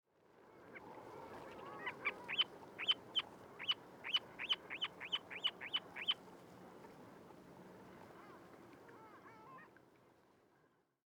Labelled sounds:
Semipalmated Plover (Charadrius semipalmatus)
- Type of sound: call
- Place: Barrow, North Slope Borough, Alaska, United States
- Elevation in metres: 0
- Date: 2017-06-11 17:18